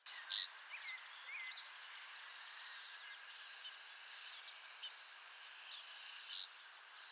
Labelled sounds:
Northern Rough-winged Swallow (Stelgidopteryx serripennis)
- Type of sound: flight call
- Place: San Lorenzo Cacaotepec, San Lorenzo Cacaotepec, Oaxaca, Mexico
- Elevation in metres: 1600
- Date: 2022-05-27 07:53